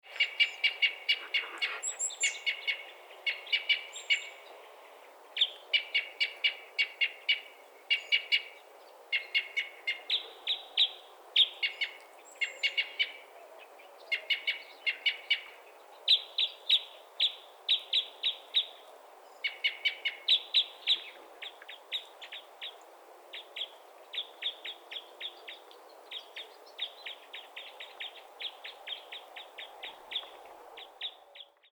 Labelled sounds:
Red Crossbill (Loxia curvirostra)
- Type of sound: call, flight call
- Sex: male
- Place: Gmina Lipowiec Kościelny, mławski, mazowieckie, Poland
- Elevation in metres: 160
- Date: 2014-02-05 11:30